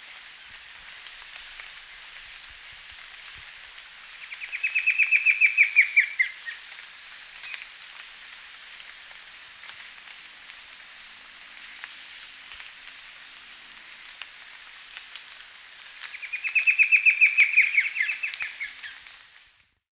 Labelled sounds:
Ancient Antwren (Herpsilochmus gentryi)
- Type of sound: song